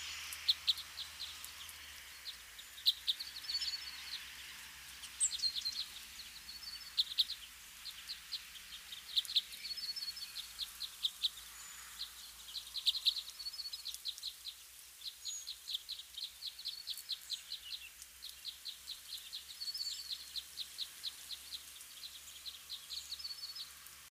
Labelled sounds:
Red Crossbill (Loxia curvirostra)